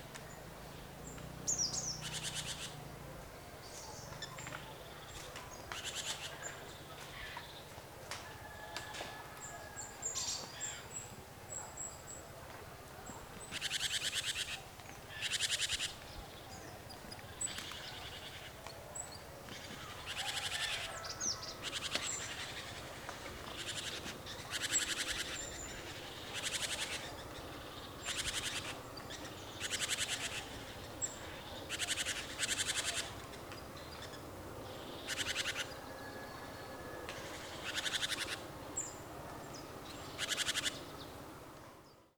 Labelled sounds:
Great Tit (Parus major)
- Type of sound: call